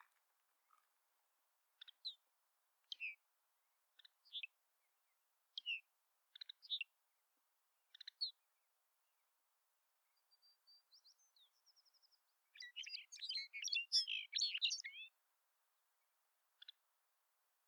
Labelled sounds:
Lapland Longspur (Calcarius lapponicus)
- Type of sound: call, song
- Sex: male
- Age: adult
- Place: Toolik Field Station, North Slope, Alaska, United States
- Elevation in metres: 750
- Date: 2021-05-30 09:30